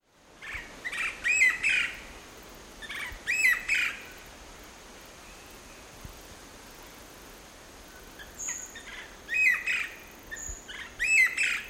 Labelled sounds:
Black Nunbird (Monasa atra)
- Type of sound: song
- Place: Rio Grande forest reserve, Bolívar, Venezuela
- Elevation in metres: 160
- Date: 2015-02-06 00:00